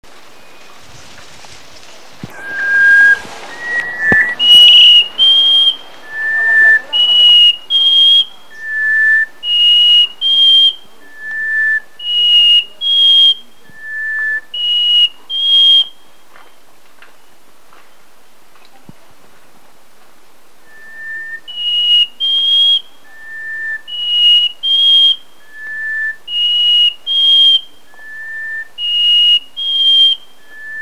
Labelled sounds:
Chestnut-breasted Wren (Cyphorhinus thoracicus)
- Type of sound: song
- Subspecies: dichrous
- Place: Pacific slope below P. N. Munchique, Cauca, Colombia
- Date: 1997-10-10 00:00
- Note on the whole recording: same bird as nr:7849